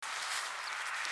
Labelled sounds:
Richard's Pipit (Anthus richardi)
- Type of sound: flight call
- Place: Sawnaht Farms, Salalah, Dhofar, Oman
- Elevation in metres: 10
- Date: 2018-01-30 12:00